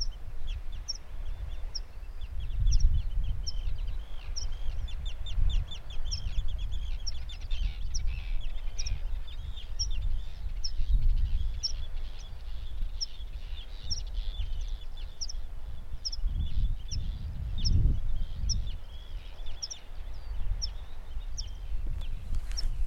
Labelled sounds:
Arctic Tern (Sterna paradisaea)
- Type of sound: call